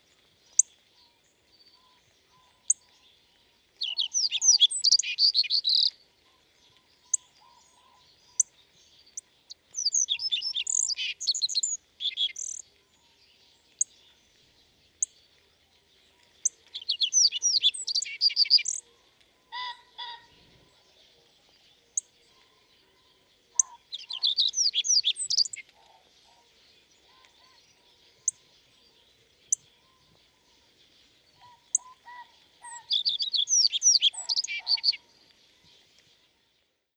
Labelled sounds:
Little Bunting (Emberiza pusilla)
- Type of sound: song